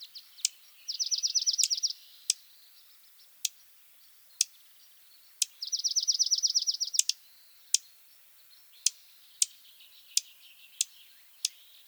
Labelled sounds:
Dark-eyed Junco (Junco hyemalis)